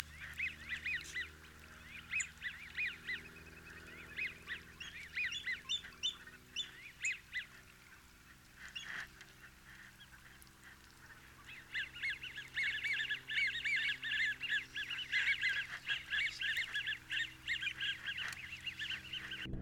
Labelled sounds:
American Wigeon (Mareca americana)
- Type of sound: call
- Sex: male
- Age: adult
- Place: Paredones, Ahome, Sinaloa, Mexico
- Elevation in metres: 0
- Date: 2020-01-12 09:30